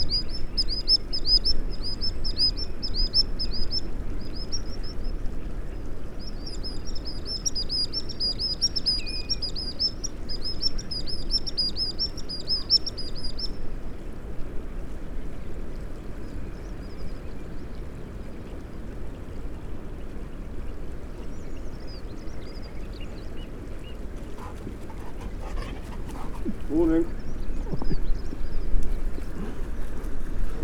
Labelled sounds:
Common Sandpiper (Actitis hypoleucos)
- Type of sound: song